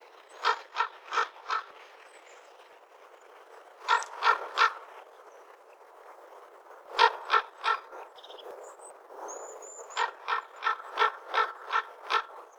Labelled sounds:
Northern Raven (Corvus corax)
- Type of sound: call
- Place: Driebergen-Rijsenburg, Utrechtse Heuvelrug, Utrecht, Netherlands
- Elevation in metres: 10
- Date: 2014-11-07 12:00